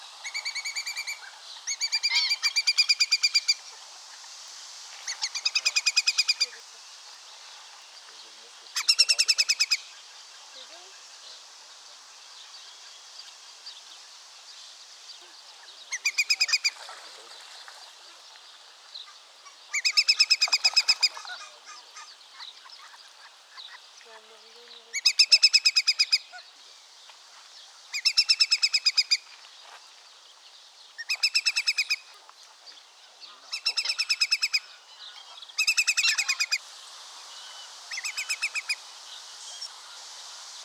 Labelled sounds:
Eurasian Whimbrel (Numenius phaeopus)
- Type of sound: call
- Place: doñana visitable, sevilla, andalucía, Spain
- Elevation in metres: 0
- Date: 2018-05-27 06:30